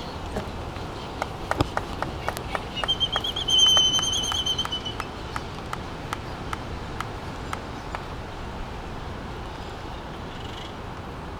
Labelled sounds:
Laysan Albatross (Phoebastria immutabilis)
- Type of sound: display